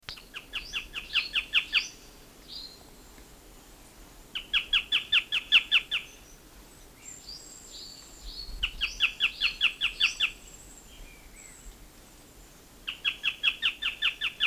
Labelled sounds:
Ochre-flanked Tapaculo (Eugralla paradoxa)
- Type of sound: song
- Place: Puyehue National Park, about 10 km from Argentine border, Chile
- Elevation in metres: 1100
- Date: 2003-01-28
- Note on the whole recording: Previously published on AVoCet as AV7907. Certainty: 100%. ID determined by: not specifically indicated; recordist normally sees birds recorded and indicates if any question. GPS: estimate from Google Earth. Habitat: dense bamboo. digitized from cassette